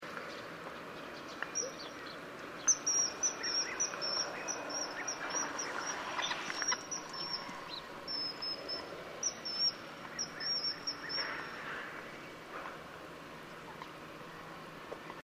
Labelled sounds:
Common Kingfisher (Alcedo atthis)
- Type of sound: flight call
- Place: Torres de Segre, Segrià, Catalunya, Spain
- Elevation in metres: 120
- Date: 2020-08-24 09:30